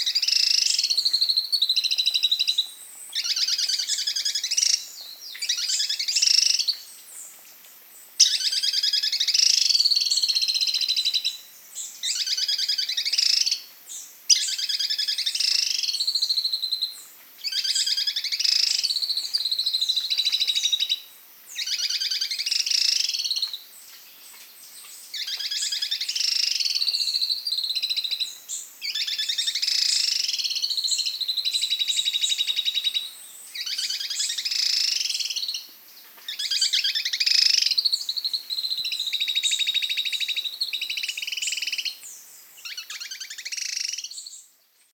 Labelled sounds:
Rufous-breasted Leaftosser (Sclerurus scansor)
- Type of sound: song